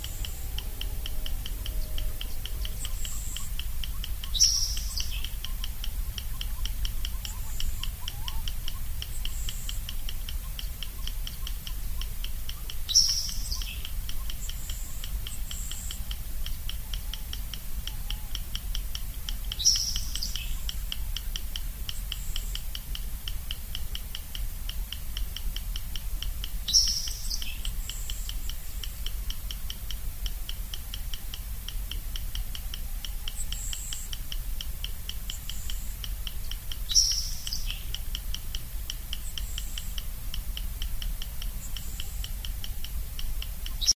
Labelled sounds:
Nelson's Sparrow (Ammospiza nelsoni)
- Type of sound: song